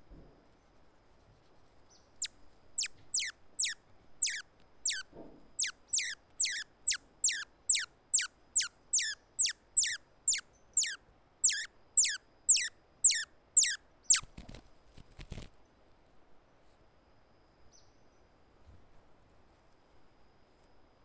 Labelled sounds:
Tawny-bellied Hermit (Phaethornis syrmatophorus)
- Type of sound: call
- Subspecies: syrmatophorus
- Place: Reserva Natural río Ñambí, Vereda el Barro, Altaquer, Barbacoas, Nariño., Colombia
- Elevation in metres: 1300
- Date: 2014-01-22 16:48
- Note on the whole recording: Distress calls of a bird catched in mist net. ID accurancy: 100%. Habitat: Understory of Low montane rain forest. Code: NAMBI _1372. TASCAM DR 100 MKII with internal mic